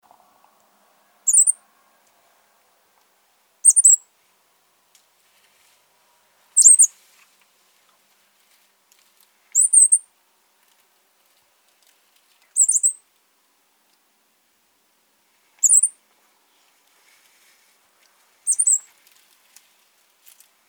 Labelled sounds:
Wrenthrush (Zeledonia coronata)
- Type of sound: song
- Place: Antenna road, Cerro de la Muerte, San José, Costa Rica
- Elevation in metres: 3500
- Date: 2019-02-16